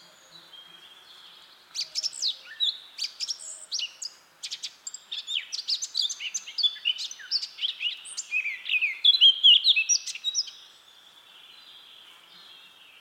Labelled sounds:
Eurasian Blackcap (Sylvia atricapilla)
- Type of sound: song